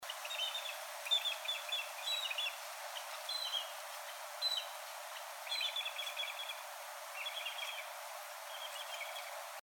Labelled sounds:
Chilean Flicker (Colaptes pitius)
- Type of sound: call, duet, song
- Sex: female, male
- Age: adult
- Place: Parque Natural Quebrada de Macul (near Penalolen), Santiago, Región Metropolitana, Chile
- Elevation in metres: 900
- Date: 2019-09-19 15:00